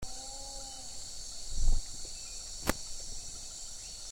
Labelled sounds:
Rufescent Tiger Heron (Tigrisoma lineatum)
- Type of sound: song?
- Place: Plantage de Vier Hendrikken, Suriname
- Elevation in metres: 10
- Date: 2010-02-24 19:43
- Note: identification not sure